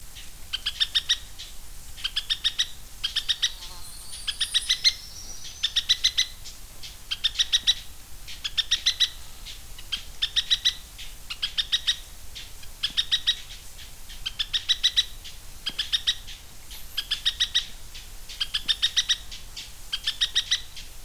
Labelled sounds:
Black-throated Spinetail (Synallaxis castanea)
- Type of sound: song
- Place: Colonia Tovar area, Aragua, Venezuela
- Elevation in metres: 1800
- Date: 1992-06-07
- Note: ID certainty 100%. (Archiv. tape 3 side A track 2 seq. A)